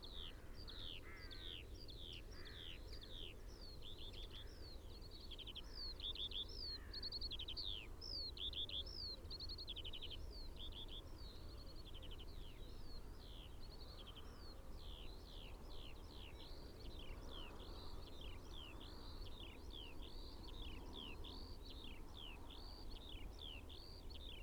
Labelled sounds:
Eurasian Skylark (Alauda arvensis)
- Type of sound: song